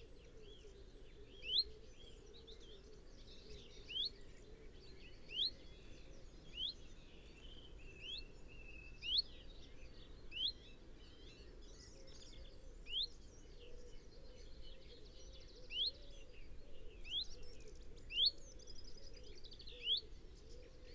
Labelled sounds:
Common Chiffchaff (Phylloscopus collybita)
- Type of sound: call